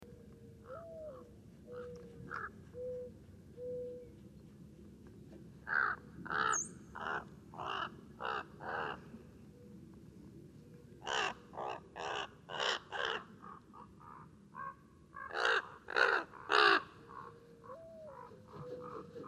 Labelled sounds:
Chihuahuan Raven (Corvus cryptoleucus)
- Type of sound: call
- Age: adult
- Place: San Simon Cienega, Cochise County, Arizona, United States
- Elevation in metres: 1100
- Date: 2020-03-04 07:47
- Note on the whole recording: two birds, potentially a pair, different from previous recorded, in flight